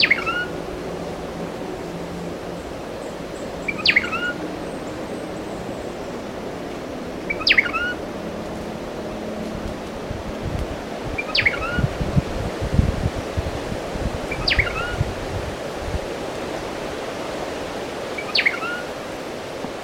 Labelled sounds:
White-bellied Wren (Uropsila leucogastra)
- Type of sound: song